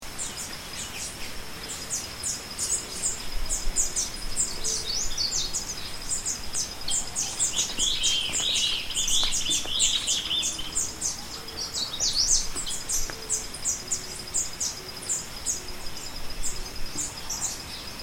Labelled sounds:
Chestnut-capped Warbler (Basileuterus delattrii)
- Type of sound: song
- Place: Guaduas, Cundinamarca, Colombia
- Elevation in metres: 1300
- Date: 2017-02-13 08:30